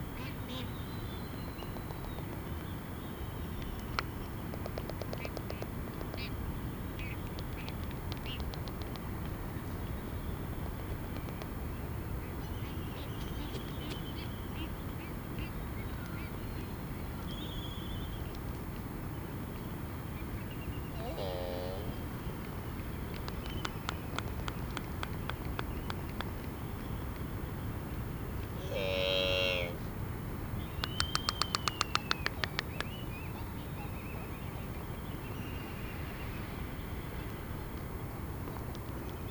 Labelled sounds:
Black-footed Albatross (Phoebastria nigripes)
- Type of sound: call